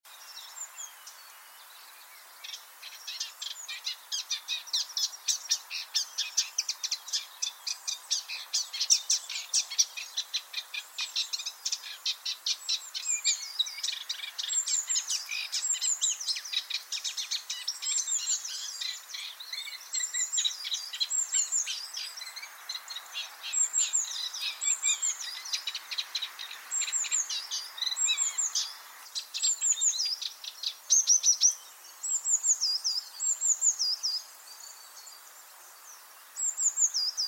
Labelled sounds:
Eurasian Reed Warbler (Acrocephalus scirpaceus)
- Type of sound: song
- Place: Estuário do Âncora, Caminha, Viana do Castelo, Portugal
- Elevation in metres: 0
- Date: 2021-04-27 08:47